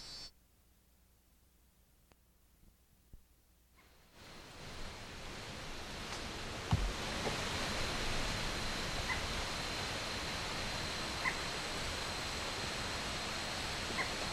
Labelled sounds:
Pompadour Cotinga (Xipholena punicea)